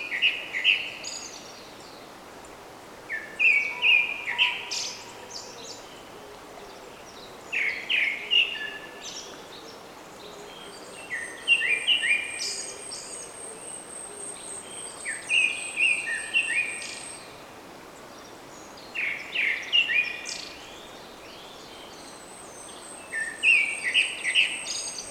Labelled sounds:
Grey-backed Thrush (Turdus hortulorum)
- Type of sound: song